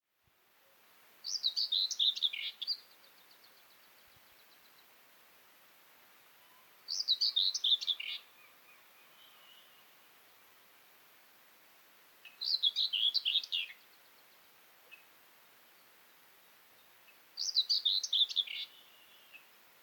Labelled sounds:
Common Whitethroat (Curruca communis)
- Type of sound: song
- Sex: male
- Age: adult
- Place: Fillingsnes, Frøya, Trøndelag, Norway
- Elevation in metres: 0
- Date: 2018-07-02 04:30